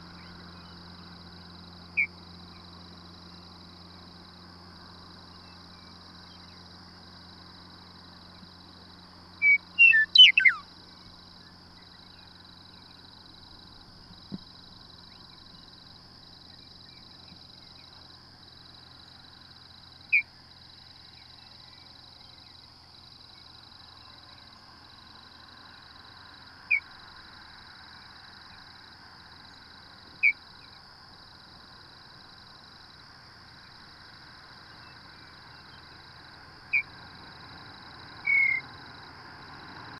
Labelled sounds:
Western Meadowlark (Sturnella neglecta)